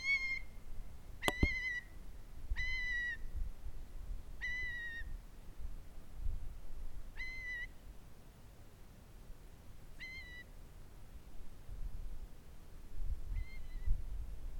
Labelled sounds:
Eurasian Curlew (Numenius arquata)
- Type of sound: alarm call